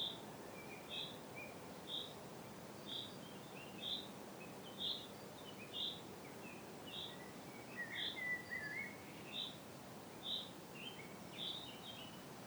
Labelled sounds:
Common Chaffinch (Fringilla coelebs)